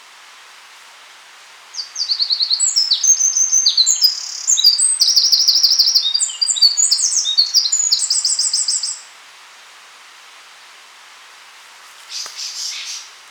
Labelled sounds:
Eurasian Wren (Troglodytes troglodytes)
- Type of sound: song
- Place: Rikshospitalet, Oslo kommune, Oslo, Norway
- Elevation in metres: 130
- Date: 2021-06-11 06:00
- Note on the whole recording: mixpre3 II EM-172 stereo